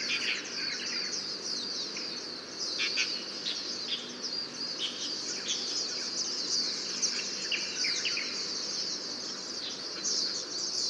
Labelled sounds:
Light-vented Bulbul (Pycnonotus sinensis)